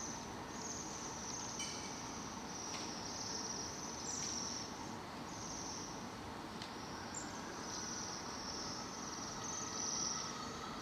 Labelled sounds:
Bohemian Waxwing (Bombycilla garrulus)